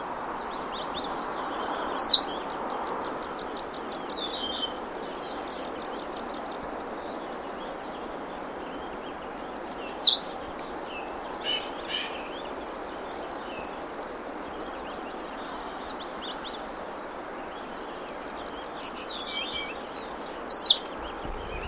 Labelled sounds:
Slaty-blue Flycatcher (Ficedula tricolor)
- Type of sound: song